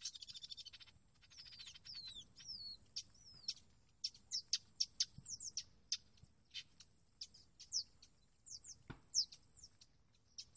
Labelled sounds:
Black-headed Weaver (Ploceus melanocephalus)